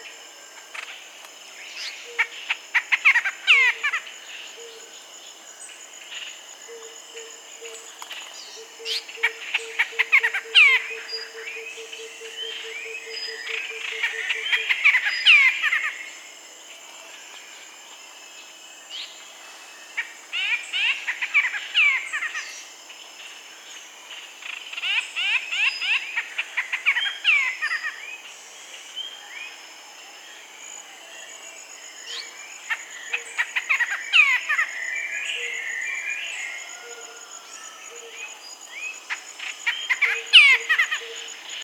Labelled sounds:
Grey-olive Greenbul (Phyllastrephus cerviniventris)
- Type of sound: song